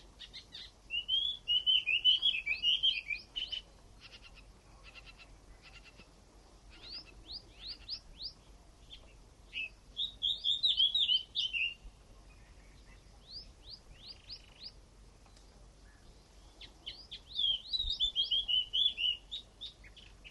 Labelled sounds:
Spiny Babbler (Turdoides nipalensis)
- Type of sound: song